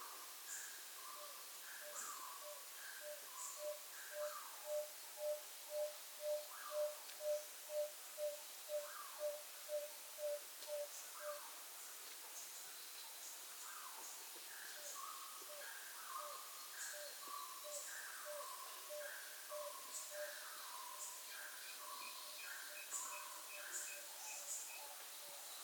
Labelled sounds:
Tawny-bellied Screech Owl (Megascops watsonii)
- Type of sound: song